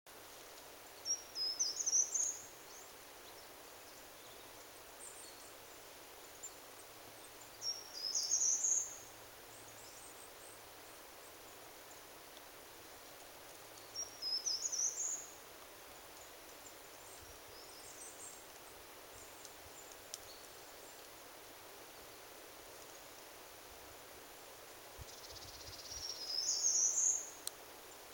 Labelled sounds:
Short-toed Treecreeper (Certhia brachydactyla)
- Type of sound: call
- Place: La Teste-de-Buch, Gironde, Aquitaine, France
- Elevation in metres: 50